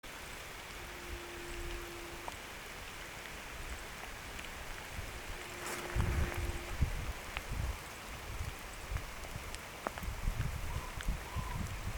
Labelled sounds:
Yellow-legged Buttonquail (Turnix tanki)
- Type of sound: song
- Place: Khasanskiy rayon, Primorskiy kray, Russian Federation
- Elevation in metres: 130
- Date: 2015-05-27 23:30